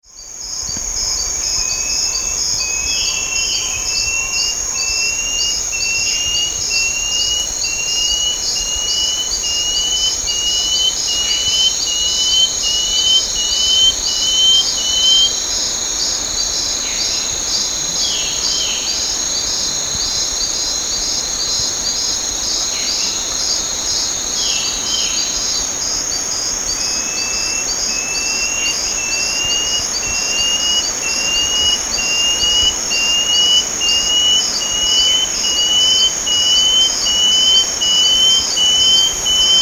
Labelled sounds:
Banded Antbird (Dichrozona cincta)
- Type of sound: song
- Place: Pantiacolla Lodge, Madre de Dios, Peru
- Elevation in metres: 400
- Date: 2011-09-26 7:51
- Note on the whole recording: After playback. Walking on ground in transitional forest